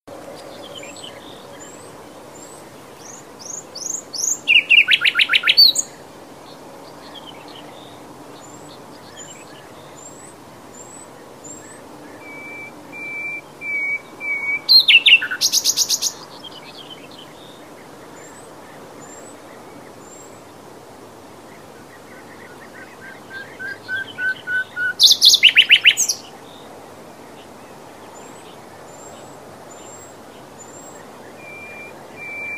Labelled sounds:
Common Nightingale (Luscinia megarhynchos)
- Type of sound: song
- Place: Mtskheta-Mtianeti, Georgia
- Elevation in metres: 650
- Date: 2017-05-14 06:30